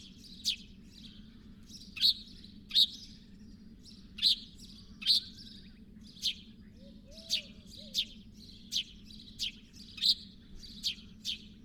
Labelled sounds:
Eurasian Tree Sparrow (Passer montanus)
- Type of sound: call